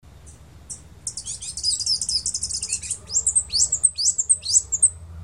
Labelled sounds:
Blue-and-yellow Tanager (Rauenia bonariensis)
- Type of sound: song
- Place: Cuenca, Azuay, Ecuador
- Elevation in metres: 2500
- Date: 2018-12-07 07:00